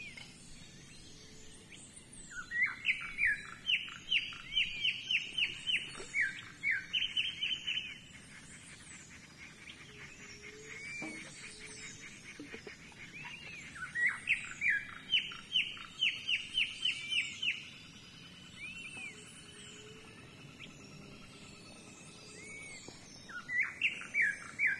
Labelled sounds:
Clay-colored Thrush (Turdus grayi)
- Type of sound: song